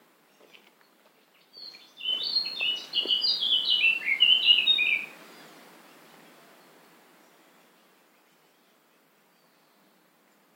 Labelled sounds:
Eurasian Blackcap (Sylvia atricapilla)
- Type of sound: song
- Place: Bobingen / Schwettinger -in Bayern, Germany
- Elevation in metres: 516
- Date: 2019-07-11